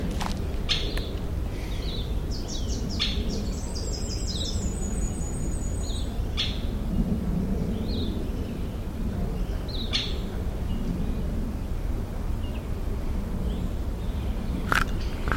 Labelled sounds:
African Goshawk (Accipiter tachiro)
- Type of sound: call
- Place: Kirstenbosch Botanical Gardens, Cape Town, South Africa
- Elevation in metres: -20
- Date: 2014-04-10 09:30